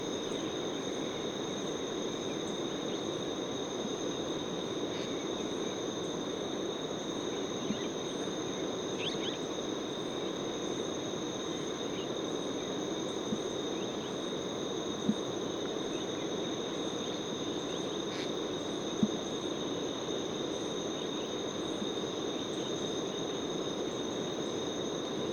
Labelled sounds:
Inca Jay (Cyanocorax yncas)
- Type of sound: display?
- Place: Pan de Azúcar, sector Huampal, PN Yanachaga-Chemillen, Pasco, Peru
- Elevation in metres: 1000
- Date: 2010-08-24 17:35
- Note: 2 birds performing some kind of display. bird raises one wing and probed under it with its bill, then did the same for the other wing. subsequently raises both wings and calls. in between two birds are hipping rapidly in a pursuit through a tree top. Recorded on a CORBIDI expedition